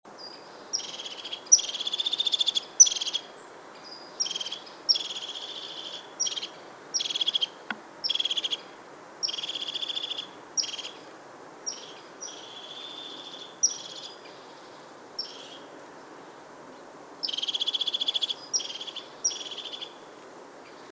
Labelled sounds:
European Crested Tit (Lophophanes cristatus)
- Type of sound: song
- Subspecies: mitratus
- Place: Blaricummer Heide, Blaricum, Netherlands
- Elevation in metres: 25
- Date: 2009-02-14 9:00